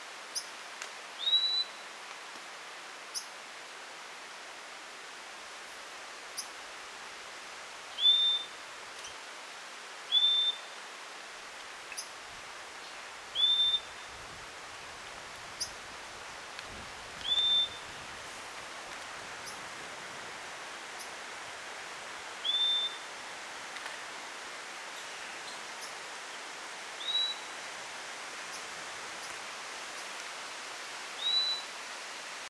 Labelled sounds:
Finsch's Euphonia (Euphonia finschi)
- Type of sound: call